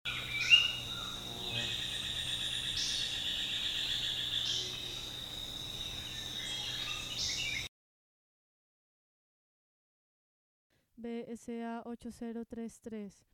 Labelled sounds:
Golden-olive Woodpecker (Colaptes rubiginosus)